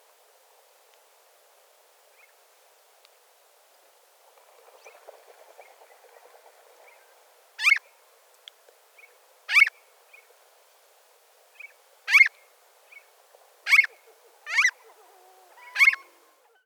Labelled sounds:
Andean Flicker (Colaptes rupicola)